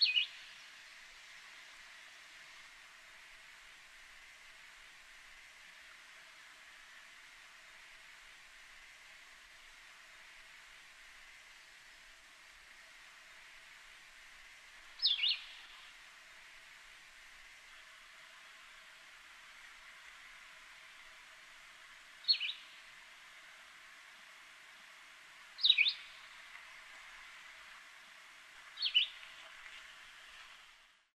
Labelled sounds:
Philadelphia Vireo (Vireo philadelphicus)
- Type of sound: song